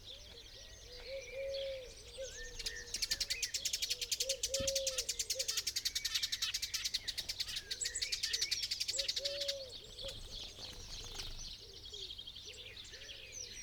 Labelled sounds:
Eurasian Tree Sparrow (Passer montanus)
- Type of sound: call
- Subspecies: montanus
- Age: adult
- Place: Ryedale District, (near Helperthorpe), North Yorkshire, England, United Kingdom
- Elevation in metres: 80
- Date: 2021-05-15 06:20
- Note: Tree sparrow call ... dpa 4060s clipped to twigs to Zoom H5 ... extended unattended recording ... time edited ... background noise